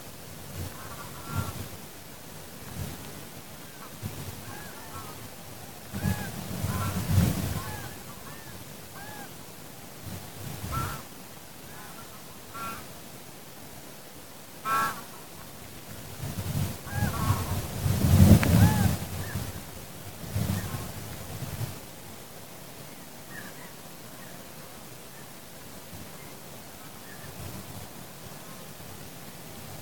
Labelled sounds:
Greylag Goose (Anser anser)
- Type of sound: flight call, nocturnal flight call
- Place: Massena (near Villeneuve-d'Ascq), Nord, Hauts-de-France, France
- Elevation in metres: 30
- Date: 2021-11-22 02:35